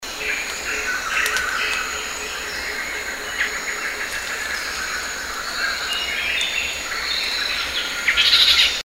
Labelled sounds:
Icterine Greenbul (Phyllastrephus icterinus)
- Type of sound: call
- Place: Korup National Park, Cameroon
- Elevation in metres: 100
- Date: 2012-03-29